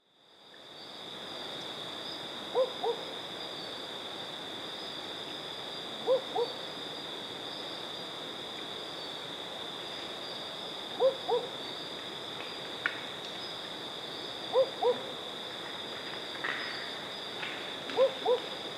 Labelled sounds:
Barking Owl (Ninox connivens)
- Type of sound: song
- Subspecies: connivens
- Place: Coorongooba campground, Wollemi NP, New South Wales, Australia
- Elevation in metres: 280
- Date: 2019-03-04 04:30